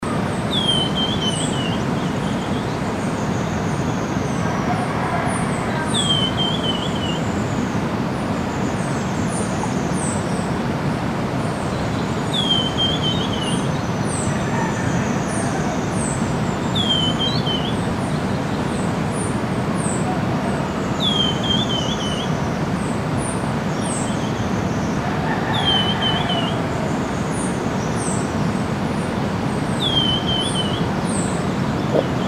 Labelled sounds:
Cinnamon Becard (Pachyramphus cinnamomeus)
- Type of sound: song
- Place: Pichincha: Mindo, Ecuador
- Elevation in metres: 1300
- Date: 2022-02-19 06:28